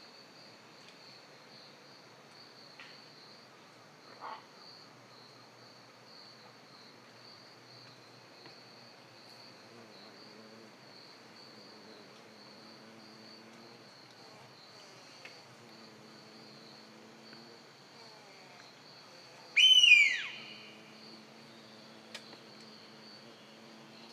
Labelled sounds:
Grey-lined Hawk (Buteo nitidus)
- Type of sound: song